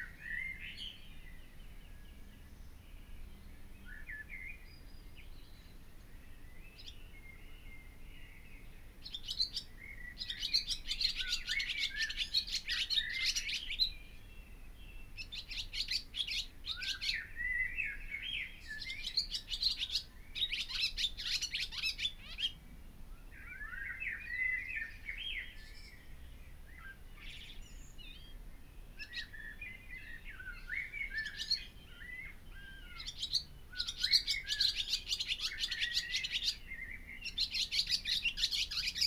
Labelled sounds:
Barn Swallow (Hirundo rustica)
- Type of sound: song